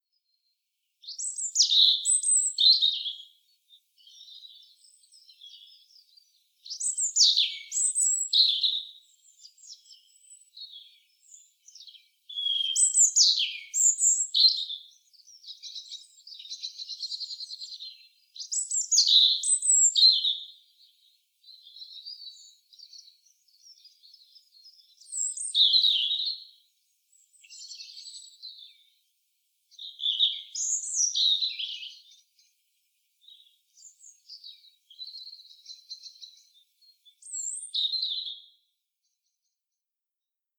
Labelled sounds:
European Robin (Erithacus rubecula)
- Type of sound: song
- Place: Essen-Werden, Ruhrgebiet, Nordrhein-Westfalen, Germany
- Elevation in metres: 90
- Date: 2017-02-04 07:44